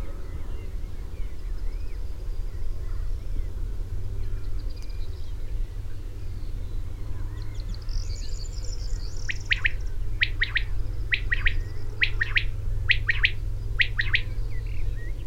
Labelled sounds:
Common Quail (Coturnix coturnix)
- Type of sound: call